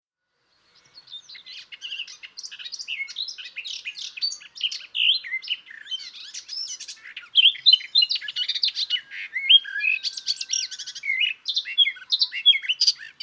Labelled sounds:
Garden Warbler (Sylvia borin)
- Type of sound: song
- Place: Tienen, Vlaams-Brabant, Belgium
- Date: 2009-05-02 07:30